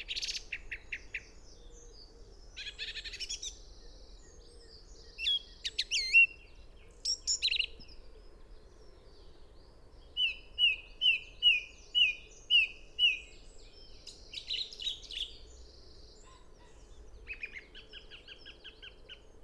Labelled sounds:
Song Thrush (Turdus philomelos)
- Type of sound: song